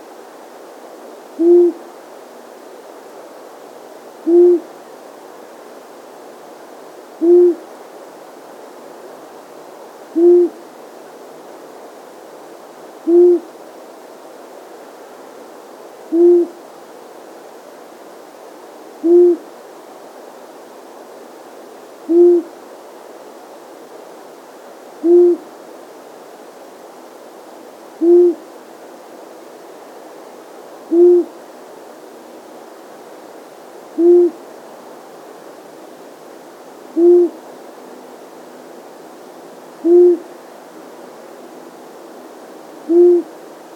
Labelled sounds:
Long-eared Owl (Asio otus)
- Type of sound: song